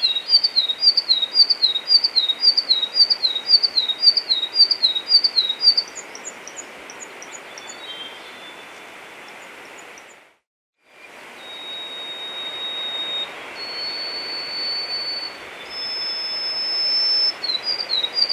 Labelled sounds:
Hume's Bush Warbler (Horornis brunnescens)